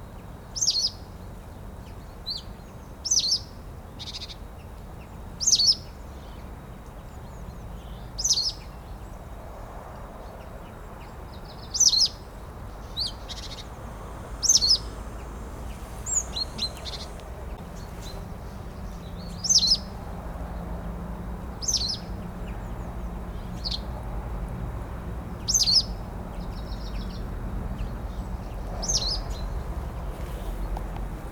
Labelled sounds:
White Wagtail (Motacilla alba)
- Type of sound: call